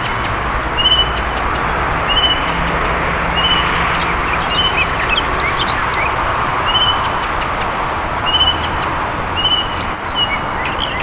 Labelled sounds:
Blyth's Reed Warbler (Acrocephalus dumetorum)
- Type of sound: song